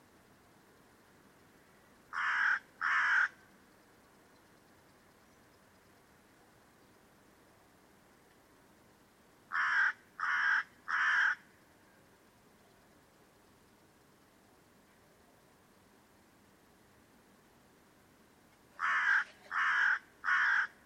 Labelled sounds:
Hooded Crow (Corvus cornix)
- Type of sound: call